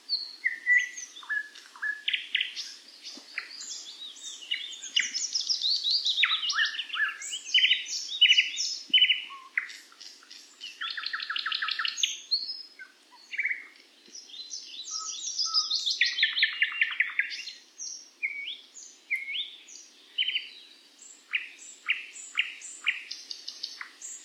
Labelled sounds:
Thrush Nightingale (Luscinia luscinia)
- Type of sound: song
- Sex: male
- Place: Siikalahti, Parikkala, South Karelia, Finland
- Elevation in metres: 70
- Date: 2016-05-27 20:11